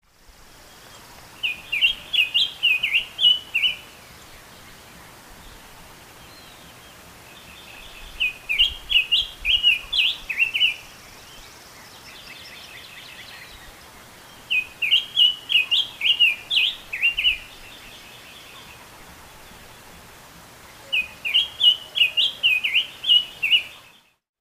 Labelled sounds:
Summer Tanager (Piranga rubra)
- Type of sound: song
- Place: Garner St Pk, Uvalde Co., TX, United States